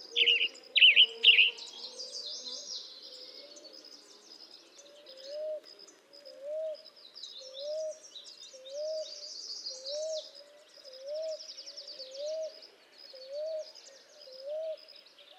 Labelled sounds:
Common Ground Dove (Columbina passerina)
- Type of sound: song